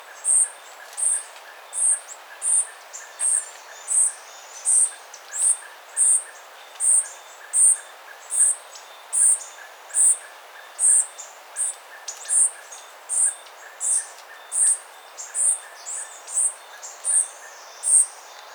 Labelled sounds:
Slaty Brushfinch (Atlapetes schistaceus)
- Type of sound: call
- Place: Ibague, Tolima, Corregimiento de Juntas, Reserva Forestal El Palmar, Colombia
- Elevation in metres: 2600
- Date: 2020-08-18 10:00